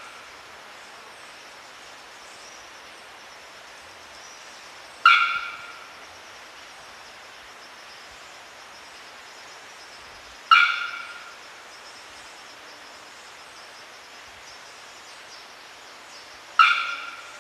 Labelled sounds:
Bearded Bellbird (Procnias averano)